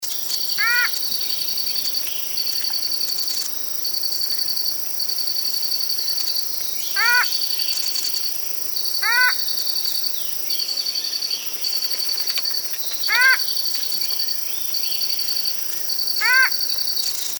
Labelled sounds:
Variable Antshrike (Thamnophilus caerulescens)
- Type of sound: call
- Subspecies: gilvigaster
- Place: Intervales State Park. Carmo road, Brazil
- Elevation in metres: 800
- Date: 2003-02-12 07:52
- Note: Call C. Classification as in our DVD-ROM 'Birds of Brazil' Montane forest